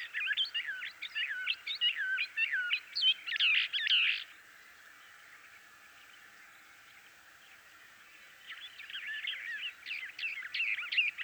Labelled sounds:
Bendire's Thrasher (Toxostoma bendirei)
- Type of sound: song